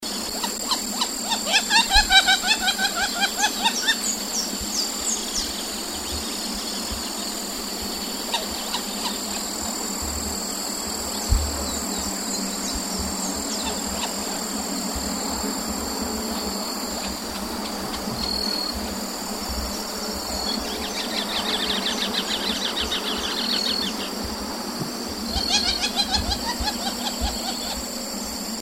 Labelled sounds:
Wattled Jacana (Jacana jacana)
- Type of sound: call
- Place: Piracicaba, São Paulo, Brazil
- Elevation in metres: 500
- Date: 2011-02-05 16:00